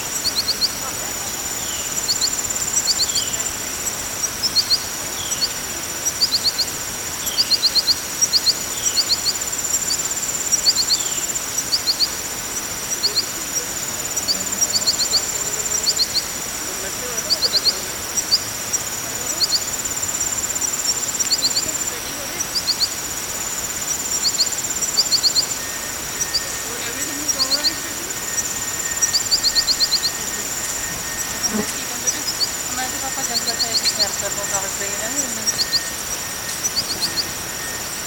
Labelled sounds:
American Goldfinch (Spinus tristis)
- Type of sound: call
- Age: juvenile
- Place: Hawk Rise Sanctuary (near Linden), Union County, New Jersey, United States
- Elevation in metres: 0
- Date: 2020-07-30 07:30
- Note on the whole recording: Wildflower Field